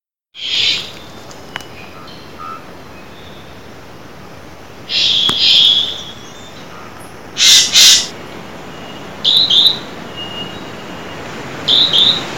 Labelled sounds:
Azure-hooded Jay (Cyanolyca cucullata)
- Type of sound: alarm call, call
- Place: San Ramón, Provincia de Alajuela, Costa Rica
- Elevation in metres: 1100
- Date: 2017-04-08 08:00